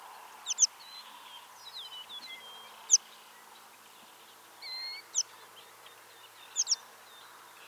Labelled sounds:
Buff-bellied Pipit (Anthus rubescens)
- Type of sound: flight call
- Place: Richard Bong Recreation Area, Kenosha County, Wisconsin, United States
- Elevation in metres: 240
- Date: 2013-10-13 08:00